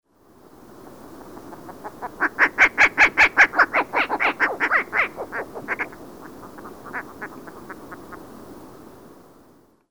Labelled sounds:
Rufous-legged Owl (Strix rufipes)
- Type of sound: song
- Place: PN Lago Puelo, Chubut, Argentina